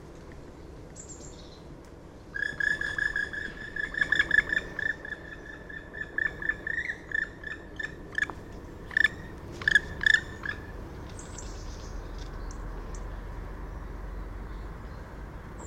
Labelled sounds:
Black Woodpecker (Dryocopus martius)
- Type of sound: flight call
- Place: Karlshamn Municipality, Blekinge län, Sweden
- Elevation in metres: 10
- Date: 2020-09-23 09:00